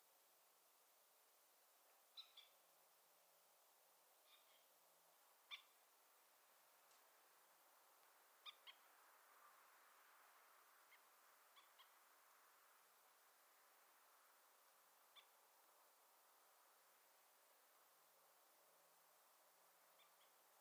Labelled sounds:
Common Moorhen (Gallinula chloropus)
- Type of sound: flight call
- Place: Arnhem, Arnhem, Gelderland, Netherlands
- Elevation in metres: 10
- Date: 2016-03-29 01:52